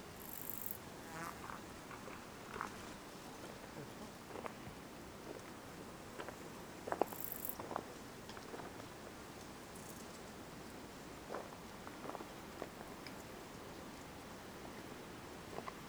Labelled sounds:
Apennine Saddle Bush-cricket (Ephippiger perforatus)
- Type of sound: calling song
- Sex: male
- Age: adult
- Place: Alberese, M. di Ucellini, Poggia Bianca, loc1, Italy
- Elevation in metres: 20
- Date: 2001-09-28 12:30
- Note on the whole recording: including shivering sound, 25°C, setting:10, social: m